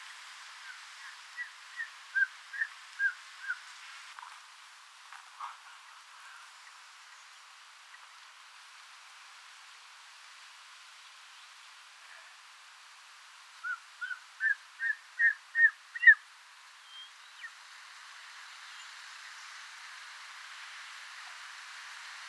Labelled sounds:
Short-toed Snake Eagle (Circaetus gallicus)
- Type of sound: flight call
- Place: Monte Bottigli, Province of Grosseto, Tuscany, Italy
- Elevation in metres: 50
- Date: 2011-05-01 17:00